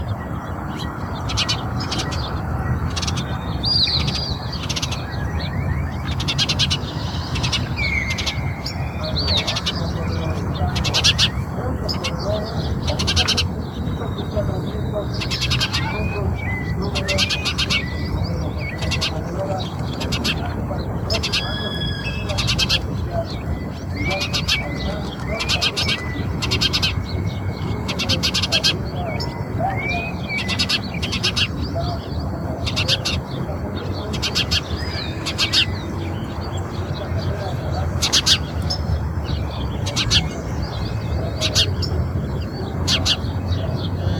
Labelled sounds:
House Sparrow (Passer domesticus)
- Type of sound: call
- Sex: female
- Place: Universidad Michoacana university campus, Morelia, Mexico
- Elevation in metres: 1900
- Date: 2012-05-06 11:30
- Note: Noise filtered & amplified. Urban park. People in background